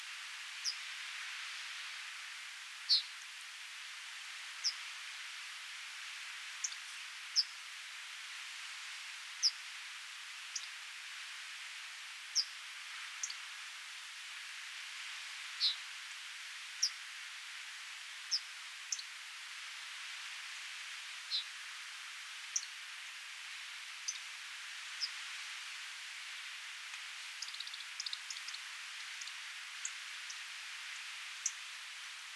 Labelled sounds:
Yellowhammer (Emberiza citrinella)
- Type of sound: call
- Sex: male
- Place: Gedser Odde, Gedser Point, most southern point of Scandinavia, Denmark
- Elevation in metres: 8
- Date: 2019-03-02 08:06
- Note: High pass filter applied using Audacity. Four males resting and then fly away